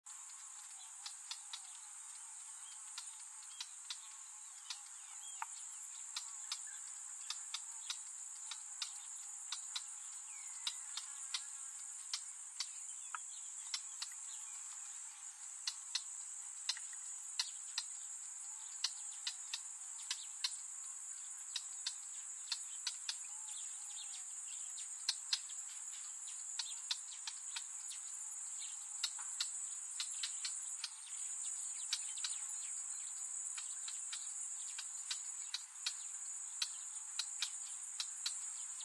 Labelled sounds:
Thick-billed Warbler (Arundinax aedon)
- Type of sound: call
- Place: Tambon Mae Tha, Amphoe Mae Tha, Chang Wat Lampang, Thailand
- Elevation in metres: 280
- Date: 2017-11-21 16:30